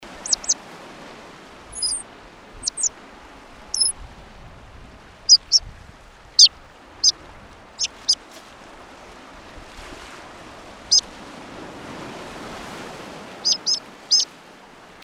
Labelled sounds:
Tristan Thrush (Turdus eremita)
- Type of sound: alarm call
- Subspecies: gordoni
- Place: ?, Tristan da Cunha, South Africa
- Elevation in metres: 50
- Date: 1986-11-13 07:00